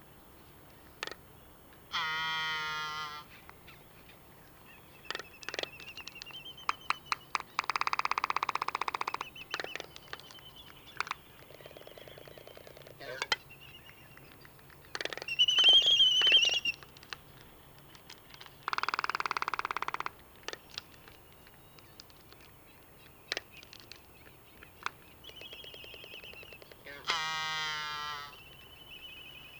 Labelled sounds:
Laysan Albatross (Phoebastria immutabilis)